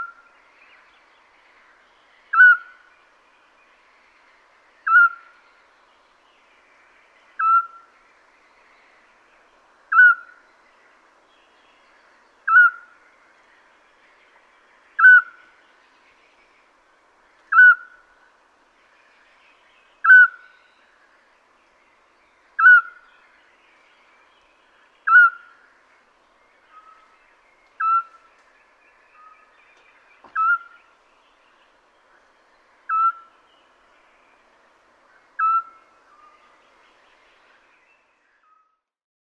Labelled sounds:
Eurasian Scops Owl (Otus scops)
- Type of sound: duet